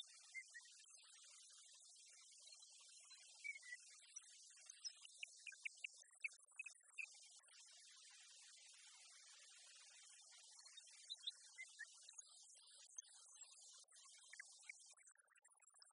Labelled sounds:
Thrush Nightingale (Luscinia luscinia)
- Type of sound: song